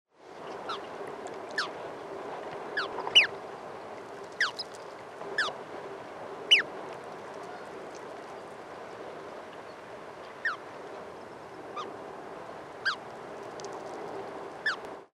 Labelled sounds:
White-fronted Plover (Charadrius marginatus)
- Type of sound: call
- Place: Walvisbay area, Namibia
- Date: 2016-11-07 17:00